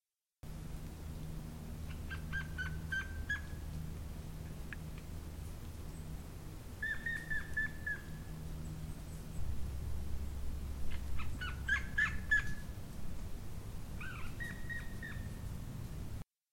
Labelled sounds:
Grey-headed Woodpecker (Picus canus)
- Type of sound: song
- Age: juvenile
- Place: Tübingen (near Rottenburg am Neckar), Tübingen, Baden-Württemberg, Germany
- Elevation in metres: 550
- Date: 2015-07-21 17:00